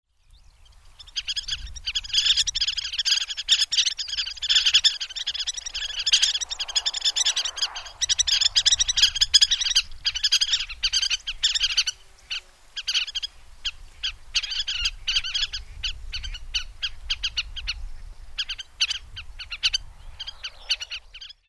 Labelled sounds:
Collared Pratincole (Glareola pratincola)
- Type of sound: Call
- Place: La Janda, Spain
- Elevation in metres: 4
- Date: 2012-04-04 13:07
- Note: Calls from migrants settling over ploughed field